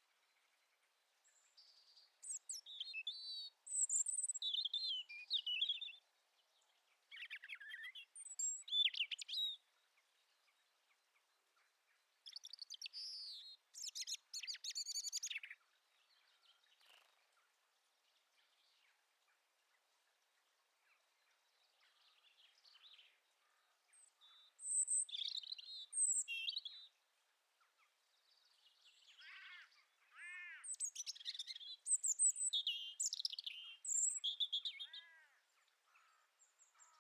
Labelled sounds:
European Robin (Erithacus rubecula)